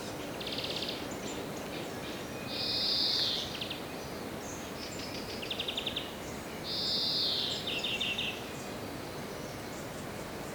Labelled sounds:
European Greenfinch (Chloris chloris)
- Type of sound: song